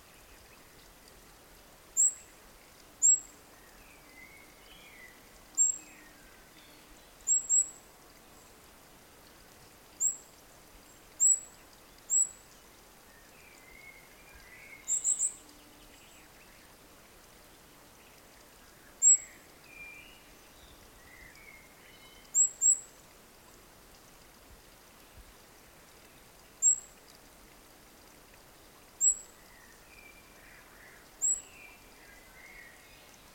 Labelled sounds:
Goldcrest (Regulus regulus)
- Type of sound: call